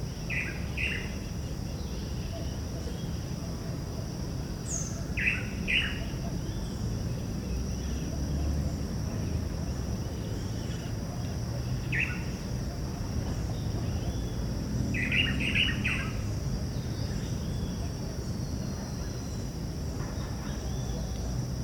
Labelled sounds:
Blue Manakin (Chiroxiphia caudata)